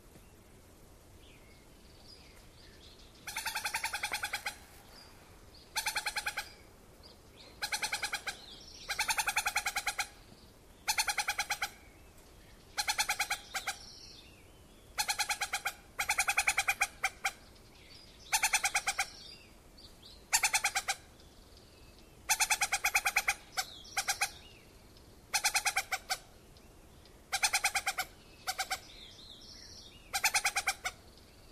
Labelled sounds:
Chestnut-throated Huet-huet (Pteroptochos castaneus)
- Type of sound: call
- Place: Reserva Nacional Altos de Lircay, Vilches, Region VII, Chile
- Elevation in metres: 1405
- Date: 2011-11-12 6:42
- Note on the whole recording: After playback. Distance to mic. 4-10m, many calls by both members of pair (both visible throughout), plus more distant calls by adjacent pair